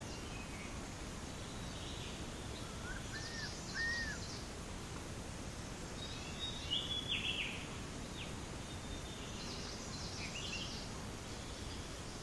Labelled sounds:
Crested Serpent Eagle (Spilornis cheela)
- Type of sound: song
- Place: San Sả Hồ, Sa Pa, Lao Cai, Vietnam
- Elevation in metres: 2100
- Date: 2019-04-12 08:30